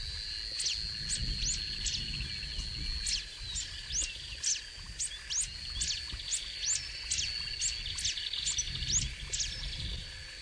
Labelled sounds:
Black-capped Warbling Finch (Microspingus melanoleucus)
- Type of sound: call, song
- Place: Ana Zumaran, General San Martin, Córdoba, Argentina
- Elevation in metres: 180
- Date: 1998-11-11 17:30
- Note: Songs or calls of one warbling finch. Found in native thorn woodland near a marsh